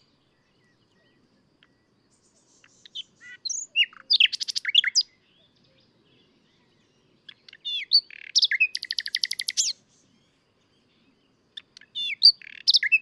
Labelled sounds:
Common Nightingale (Luscinia megarhynchos)
- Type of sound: song